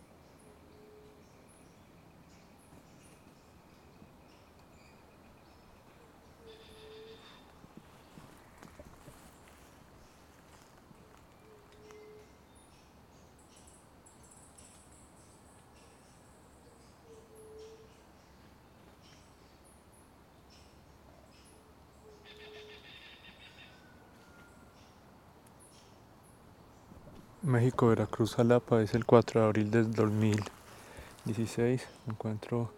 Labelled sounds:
Green Jay (Cyanocorax luxuosus)